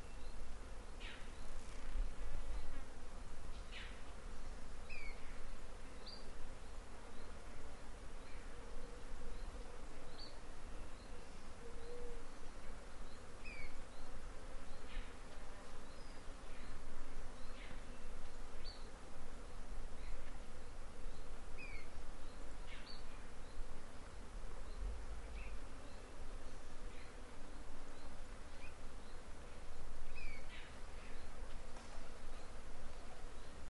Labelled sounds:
Tumbes Tyrant (Tumbezia salvini)
- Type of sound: call